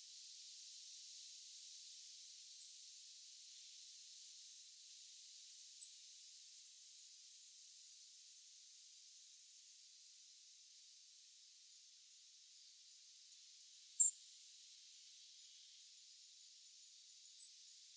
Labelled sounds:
Siberian Thrush (Geokichla sibirica)
- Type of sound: call